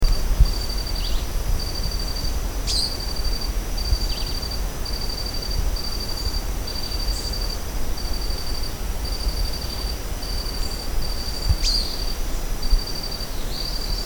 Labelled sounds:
Restinga Tyrannulet (Phylloscartes kronei)
- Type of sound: call
- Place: RPPN Rio das Lontras, Águas Mornas, Santa Catarina, Brazil
- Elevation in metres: 500
- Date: 2009-02-05